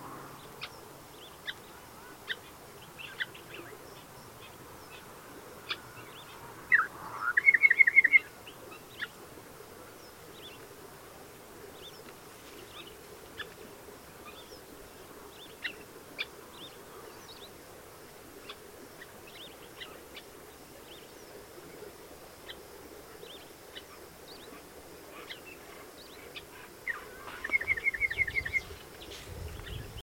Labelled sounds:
Lesser Swamp Warbler (Acrocephalus gracilirostris)
- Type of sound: song